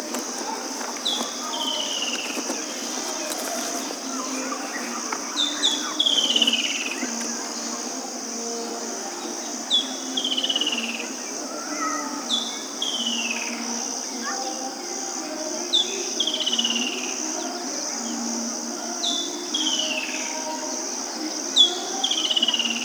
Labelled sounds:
Woodland Kingfisher (Halcyon senegalensis)
- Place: Entebbe, Wakiso, Central Region, Uganda
- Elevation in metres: 1200
- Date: 2023-04-30 15:00